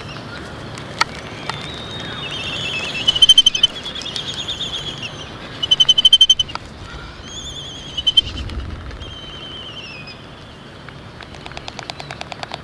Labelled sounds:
Laysan Albatross (Phoebastria immutabilis)